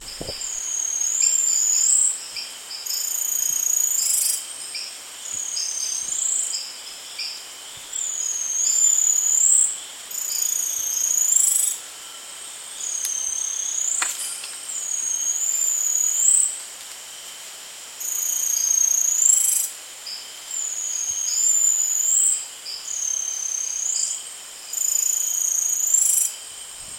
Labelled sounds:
Golden-crowned Spadebill (Platyrinchus coronatus)
- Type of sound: song
- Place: Regina, Rivière de la Manaré, French Guiana
- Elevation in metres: 50
- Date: 2019-04-22 09:00